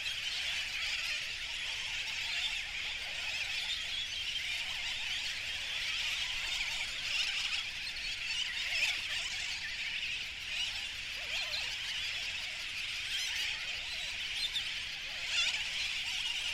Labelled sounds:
Sooty Tern (Onychoprion fuscatus)
- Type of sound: call